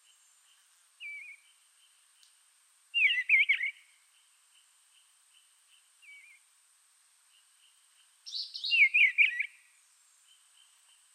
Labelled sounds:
Eastern Bluebird (Sialia sialis)